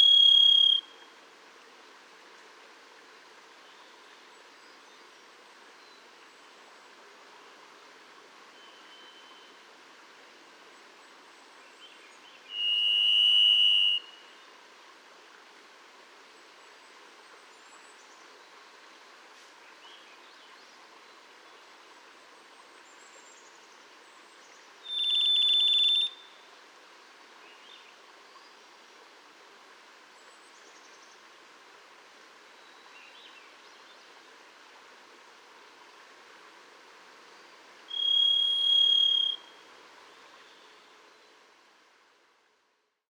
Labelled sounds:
Varied Thrush (Ixoreus naevius)
- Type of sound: song